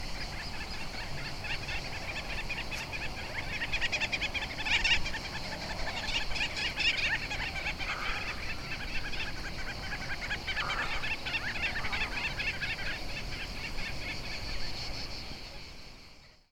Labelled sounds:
Gull-billed Tern (Gelochelidon nilotica)
- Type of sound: flight call
- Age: adult
- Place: Arrondissement d'Arles (near Arles), Bouches-du-Rhône, Provence-Alpes-Côte d'Azur, France
- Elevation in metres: 0
- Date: 2021-08-05 15:00